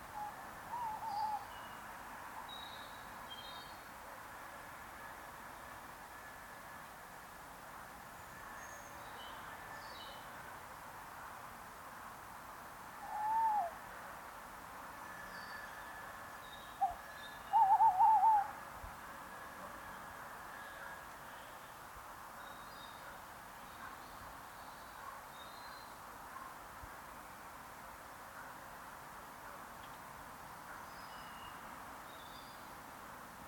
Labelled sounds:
Tawny Owl (Strix aluco)
- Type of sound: song